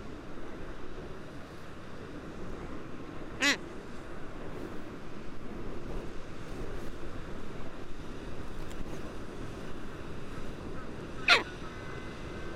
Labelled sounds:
Chilean Skua (Stercorarius chilensis)
- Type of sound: call